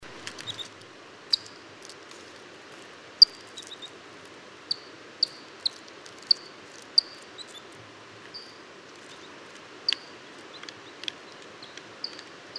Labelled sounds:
White-throated Treerunner (Pygarrhichas albogularis)
- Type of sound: call
- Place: Reserva Nacional Altos de Lircay, VII Región, Chile
- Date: 2018-11-30 20:00
- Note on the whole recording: With tapping on bark